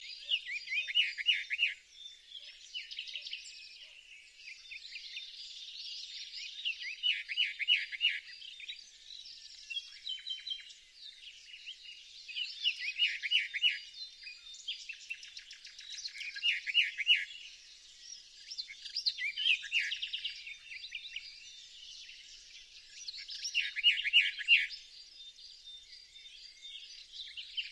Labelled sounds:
Western Orphean Warbler (Curruca hortensis)
- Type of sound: song
- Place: Prieuré de Marcevol, Arboussols, Pyrénées-Orientales, Occitanie, France
- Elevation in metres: 550
- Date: 2017-05-31 10:00